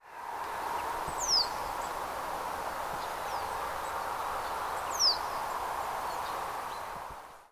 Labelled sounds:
Common Reed Bunting (Emberiza schoeniclus)
- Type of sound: call
- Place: Mooste, Põlva Parish, Põlva maakond, Estonia
- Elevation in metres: 50
- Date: 2019-09-30 08:00